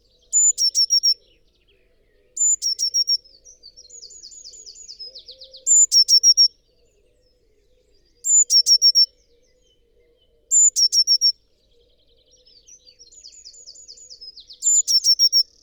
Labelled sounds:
Eurasian Blue Tit (Cyanistes caeruleus)
- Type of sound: call